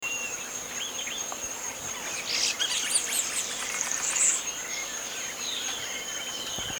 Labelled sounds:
Red-headed Weaver (Anaplectes rubriceps)
- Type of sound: song
- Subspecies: leuconotos
- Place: Gwassi Foothills West, Homa Bay County, Kenya
- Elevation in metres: 1400
- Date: 2020-03-05 10:00